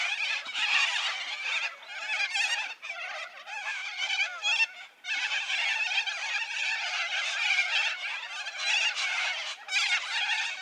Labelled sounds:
Little Corella (Cacatua sanguinea)
- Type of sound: call, flight call
- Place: Port Gawler, Adelaide Plains Council, South Australia, Australia
- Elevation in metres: 10
- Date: 2022-10-16 08:00
- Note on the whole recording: Conservative estimate of 500 birds congregated in a large pine tree. Noisy and conspicuous. High pass filter 250 hz to 12DB